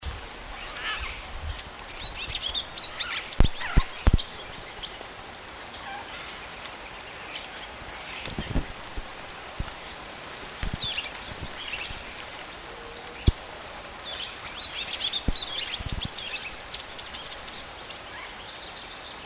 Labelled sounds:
Palm Tanager (Thraupis palmarum)
- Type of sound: song
- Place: Puerto Lopez, Meta, Colombia
- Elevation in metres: 170
- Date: 2013-03-02 11:00